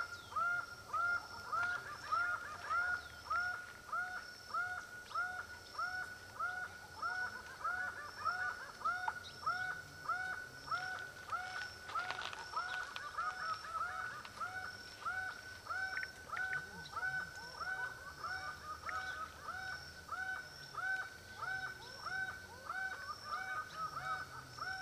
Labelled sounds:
Laughing Falcon (Herpetotheres cachinnans)
- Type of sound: song